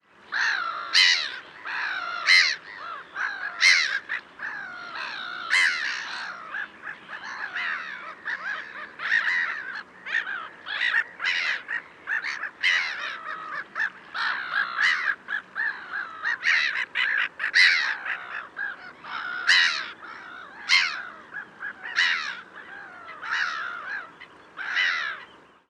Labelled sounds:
Black-headed Gull (Chroicocephalus ridibundus)
- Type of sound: call
- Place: Mērsrags, Latvia
- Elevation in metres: 0
- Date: 2006-05-13 13:19